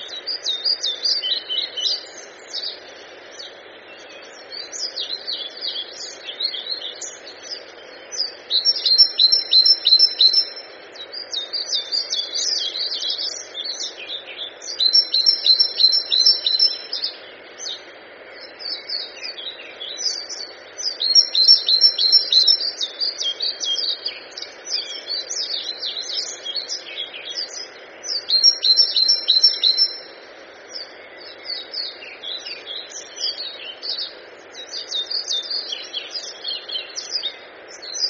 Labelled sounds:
European Pied Flycatcher (Ficedula hypoleuca)
- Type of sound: song